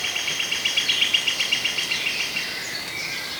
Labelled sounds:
European Green Woodpecker (Picus viridis)
- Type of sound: call
- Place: Vila Nova de Cacela (near Tavira), Vila Real de Santo António, Faro, Portugal
- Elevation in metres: 0
- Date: 2019-05-04 20:27